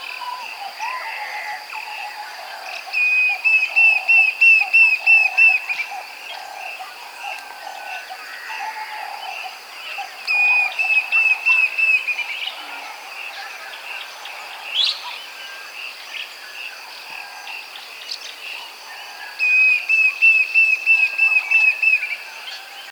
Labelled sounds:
Diederik Cuckoo (Chrysococcyx caprius)
- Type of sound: song